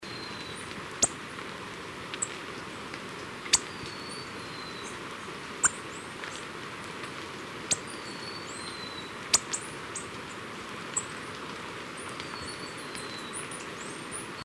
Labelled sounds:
Scarlet-bellied Mountain Tanager (Anisognathus igniventris)
- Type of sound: call
- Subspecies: erythrotus
- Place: Loja: Cajanuma, Ecuador
- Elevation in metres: 2800
- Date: 1991-02-02 09:25